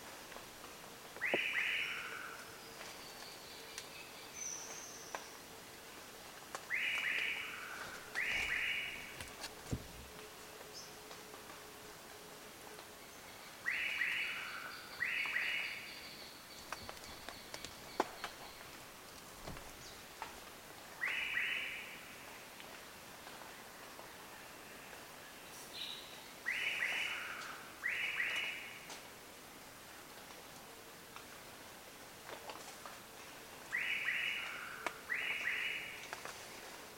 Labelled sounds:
Fülleborn's Boubou (Laniarius fuelleborni)
- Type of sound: call